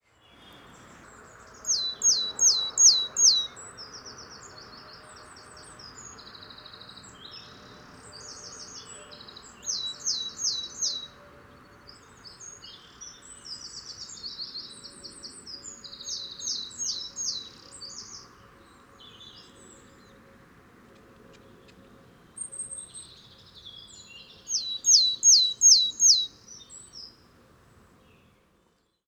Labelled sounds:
Willow Tit (Poecile montanus)
- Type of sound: song
- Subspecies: kleinschmidti
- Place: Carlecotes Ponds, South Yorkshire, England, United Kingdom
- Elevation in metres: 320
- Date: 2024-03-05 10:07